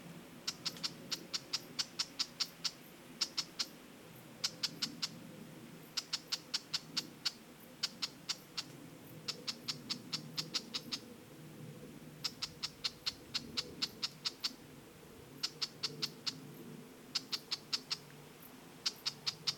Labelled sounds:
Red-backed Shrike (Lanius collurio)
- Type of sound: alarm call
- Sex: male
- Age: adult
- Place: Gmina Osieczna (near Berdychowo), leszczyński, Wielkopolskie, Poland
- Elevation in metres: 70
- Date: 2021-08-06 16:35
- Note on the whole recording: Shrubs and trees along gravel road adjacent to small reed bed. Bird giving call from a tree top. Nearby 2 juveniles seen. Recorder Zoom H5+Sennheiser MKE600. No edit